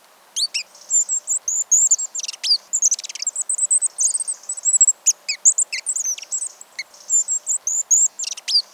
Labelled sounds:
Goldcrest (Regulus regulus)
- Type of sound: song
- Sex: male
- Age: adult
- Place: Arrondissement d'Avranches (near Jullouville), Manche, Normandie, France
- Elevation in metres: 10
- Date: 2023-05-11 16:27